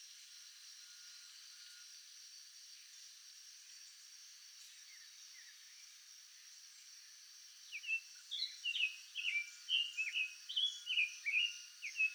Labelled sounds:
Summer Tanager (Piranga rubra)
- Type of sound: song